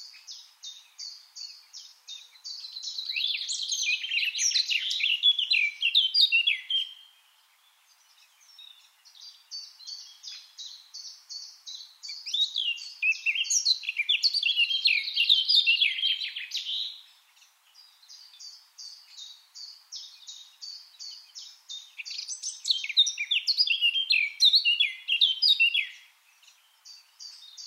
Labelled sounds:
Eurasian Blackcap (Sylvia atricapilla)
- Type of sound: song